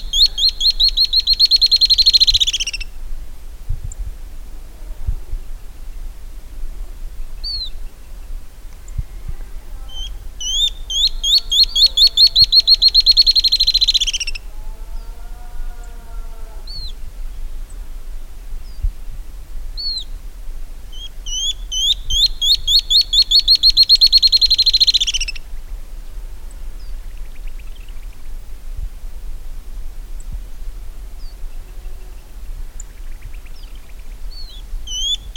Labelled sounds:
Vilcabamba Thistletail (Asthenes vilcabambae)
- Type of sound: song